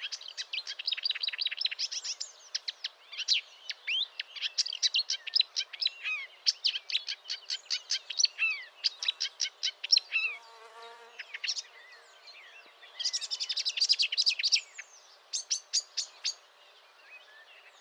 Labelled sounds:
Marsh Warbler (Acrocephalus palustris)
- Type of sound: song